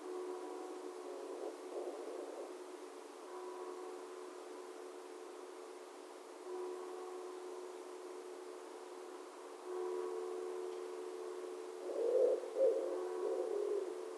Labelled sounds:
Common Wood Pigeon (Columba palumbus)
- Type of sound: song